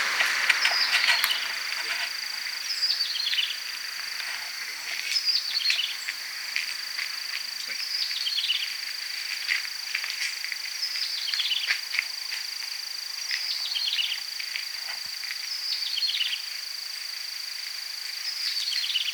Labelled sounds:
Yellow-bellied Prinia (Prinia flaviventris)
- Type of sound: song
- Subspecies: sonitans
- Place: Hainan Sheng, China
- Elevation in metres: 850
- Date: 2018-12-02 11:30